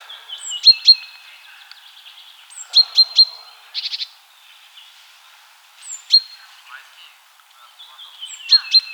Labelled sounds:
Great Tit (Parus major)
- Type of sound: song
- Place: Lesopark Shcholokovskiy Khutor (near Nizhnij Novgorod), Nizhny Novgorod Urban Okrug, Nizhegorodskaya oblast', Russian Federation
- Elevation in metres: 150
- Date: 2020-05-03 16:50